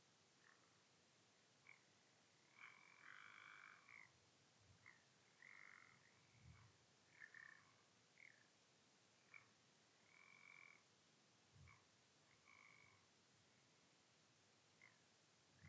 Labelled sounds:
Rock Ptarmigan (Lagopus muta)